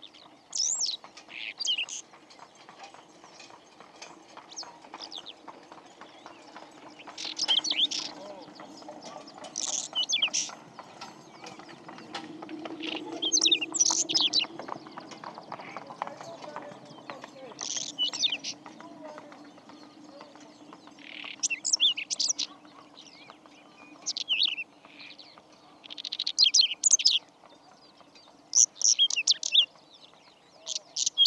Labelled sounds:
Whinchat (Saxicola rubetra)
- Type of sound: song